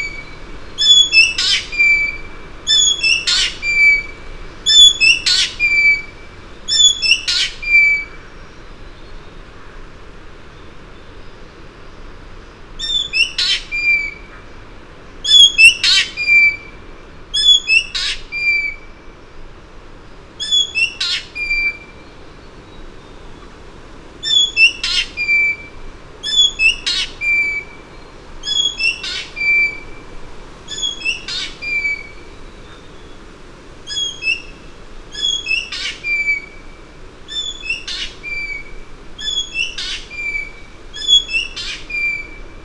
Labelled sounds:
Indochinese Green Magpie (Cissa hypoleuca)
- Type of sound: song